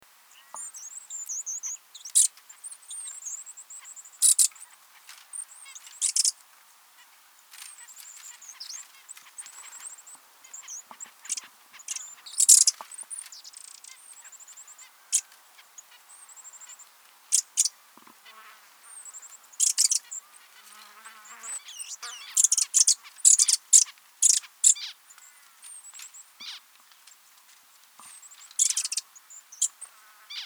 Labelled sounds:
Purple-backed Fairywren (Malurus assimilis)
- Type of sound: call
- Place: Lyndhurst, nr air strip, South Australia, Australia
- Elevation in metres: 130
- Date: 2015-10-17 08:14